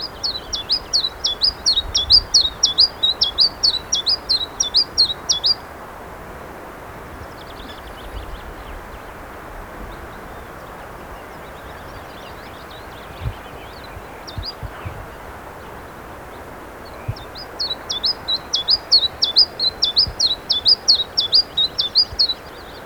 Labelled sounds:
Common Chiffchaff (Phylloscopus collybita)
- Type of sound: song